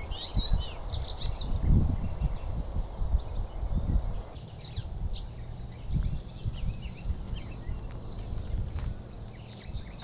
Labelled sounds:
Icterine Warbler (Hippolais icterina)
- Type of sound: song